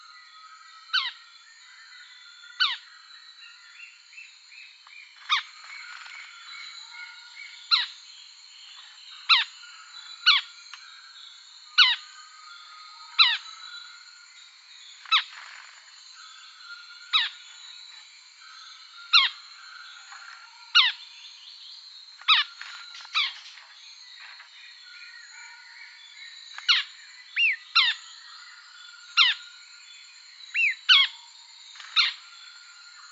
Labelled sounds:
Saffron-crested Tyrant-Manakin (Neopelma chrysocephalum)
- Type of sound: call
- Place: Allpahuayo-Mishana Reserve, Loreto, Peru
- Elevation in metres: 130
- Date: 2015-05-29 07:30